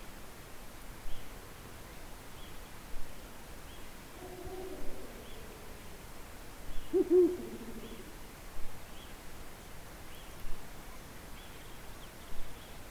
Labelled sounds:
Lesser Horned Owl (Bubo magellanicus)
- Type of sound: song